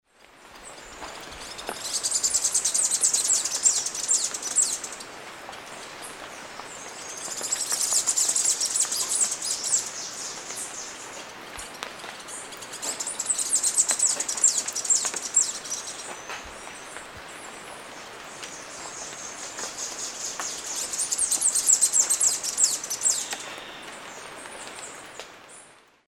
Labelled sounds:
Oleaginous Hemispingus (Sphenopsis frontalis)
- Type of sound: duet, song
- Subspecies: frontalis
- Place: Napo: 'Cabañas San Isidro', 1-2 km SW Cosanga, Ecuador
- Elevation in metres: 2050